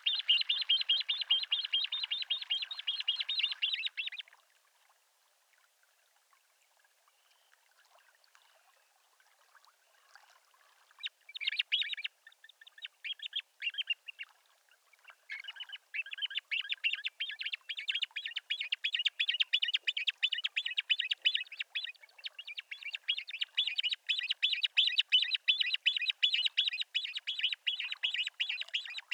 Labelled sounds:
Western Grebe (Aechmophorus occidentalis)